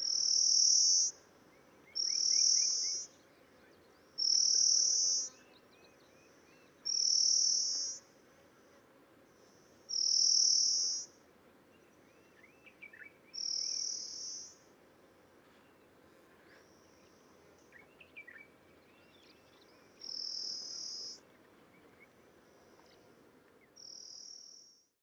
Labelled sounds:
Pale Rockfinch (Carpospiza brachydactyla)
- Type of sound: song